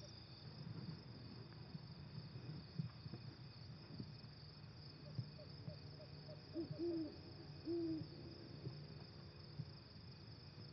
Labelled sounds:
Western Screech Owl (Megascops kennicottii)
- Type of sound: song